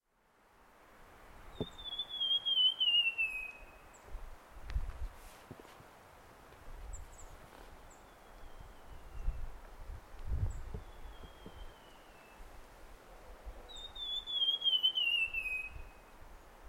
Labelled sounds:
Grey Sibia (Heterophasia gracilis)
- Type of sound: song
- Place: Mindat, Chin State, Myanmar
- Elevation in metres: 2600
- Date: 2016-03-31 13:30
- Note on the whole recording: Bird calling from tree right over road; another more distant. Two cuts of same bird, one minute apart